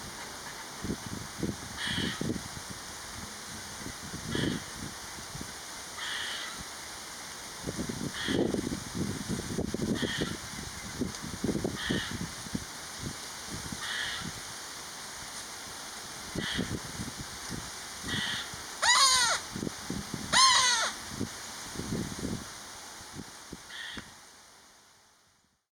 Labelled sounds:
Cooper's Hawk (Accipiter cooperii)
- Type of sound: call